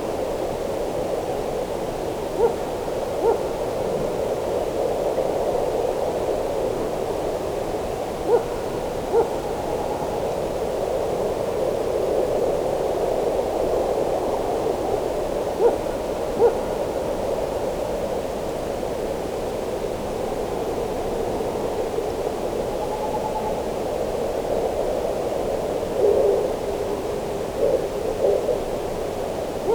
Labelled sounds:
Ural Owl (Strix uralensis)